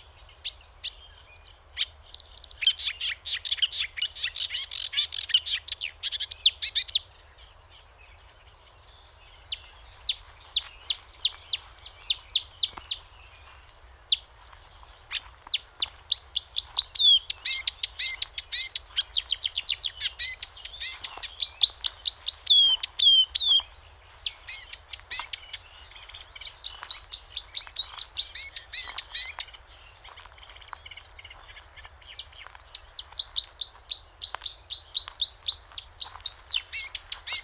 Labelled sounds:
Marsh Warbler (Acrocephalus palustris)
- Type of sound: song